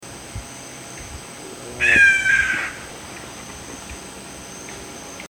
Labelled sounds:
Golden-green Woodpecker (Piculus chrysochloros)
- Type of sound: call
- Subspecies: capistratus
- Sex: male
- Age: adult
- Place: Cirandeira Bela, Manacapuru, Amazonas, Brazil
- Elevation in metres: 20
- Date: 2020-06-21 08:30